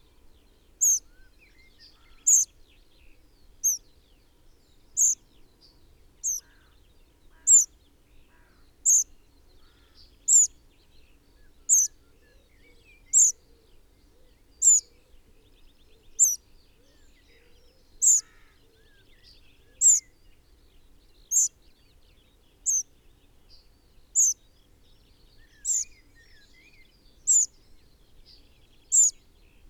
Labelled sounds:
Eurasian Wren (Troglodytes troglodytes)